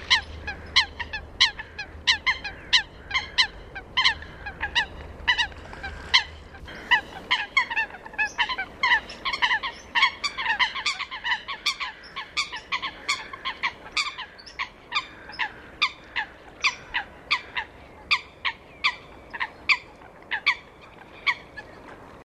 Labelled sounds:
Eurasian Coot (Fulica atra)
- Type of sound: call